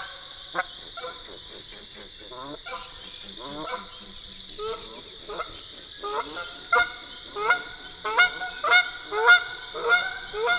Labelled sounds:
Canada Goose (Branta canadensis)
- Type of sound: call